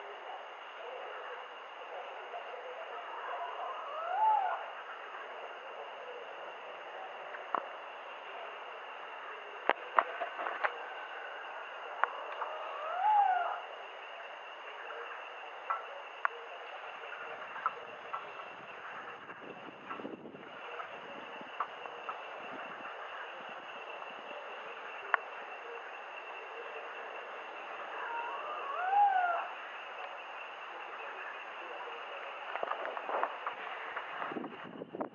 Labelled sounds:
White-crested Hornbill (Horizocerus albocristatus)
- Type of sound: call
- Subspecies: macrourus
- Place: Kakum NP (walkway), Ghana
- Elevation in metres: 220
- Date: 2018-04-26 06:00
- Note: Early morning calls from single individual -- called three times from tall tree about 30 meters away